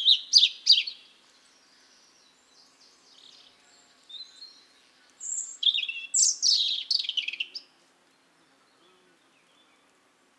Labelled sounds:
European Robin (Erithacus rubecula)
- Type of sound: song